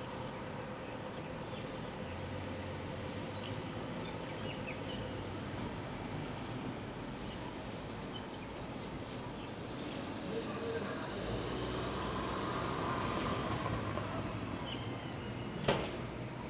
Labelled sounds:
Common Myna (Acridotheres tristis)